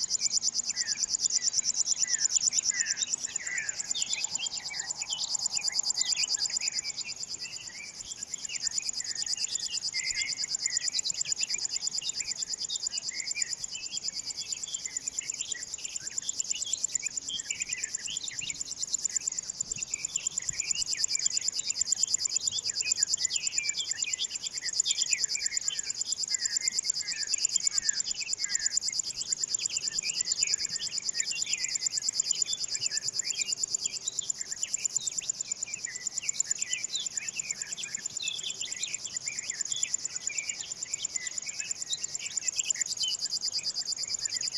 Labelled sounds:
River Warbler (Locustella fluviatilis)
- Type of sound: song